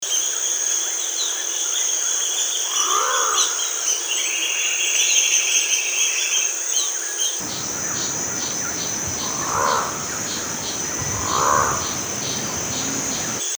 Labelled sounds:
Elegant Imperial Pigeon (Ducula concinna)
- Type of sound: song
- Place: Tanimbar Islands: Site 2 Yamdena, Maluku, Indonesia
- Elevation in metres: 60
- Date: 2012-08-19 17:25
- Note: Two cuts pasted together